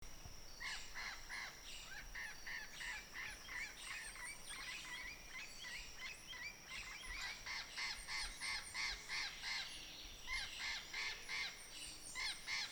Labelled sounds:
Orange-winged Amazon (Amazona amazonica)
- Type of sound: call, flight call
- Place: Belmonte, Bahia, Brazil
- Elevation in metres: 20
- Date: 2013-08-16 06:30
- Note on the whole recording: FCF0943 - Fonoteca Casa da Floresta